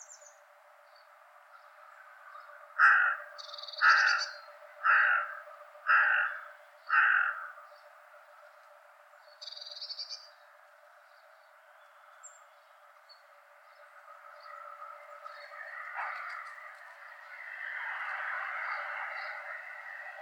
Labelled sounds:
Carrion Crow (Corvus corone)
- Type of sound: call